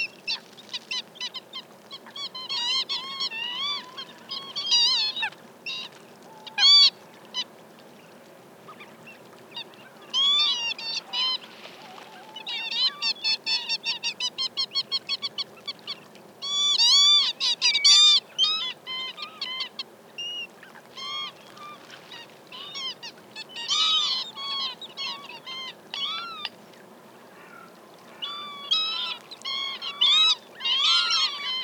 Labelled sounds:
Northern Lapwing (Vanellus vanellus)
- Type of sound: call